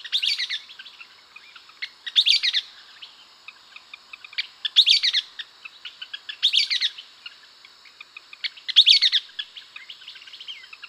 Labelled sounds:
Western Kingbird (Tyrannus verticalis)
- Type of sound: dawn song